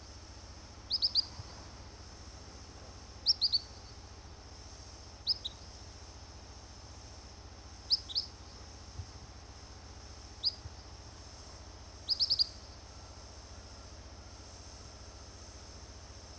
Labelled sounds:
Tropical Kingbird (Tyrannus melancholicus)
- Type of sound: call